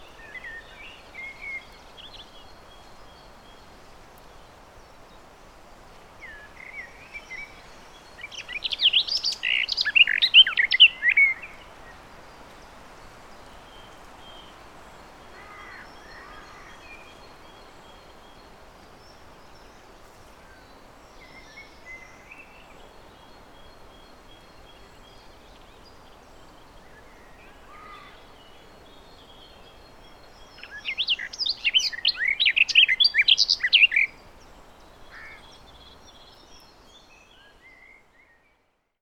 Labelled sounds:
Garden Warbler (Sylvia borin)
- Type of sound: song